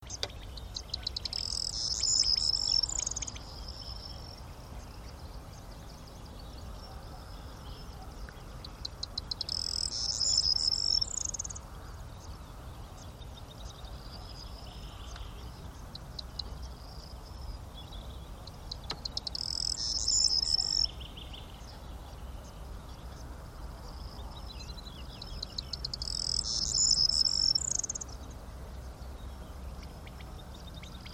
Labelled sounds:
Corn Bunting (Emberiza calandra)
- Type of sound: song
- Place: Outeiro Seco, Chaves, Vila Real, Portugal
- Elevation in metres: 360
- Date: 2017-04-22 09:00